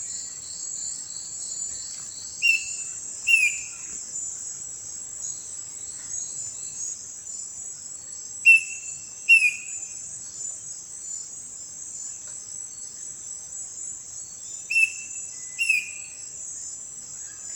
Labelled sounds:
Chestnut-backed Antbird (Poliocrania exsul)
- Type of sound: song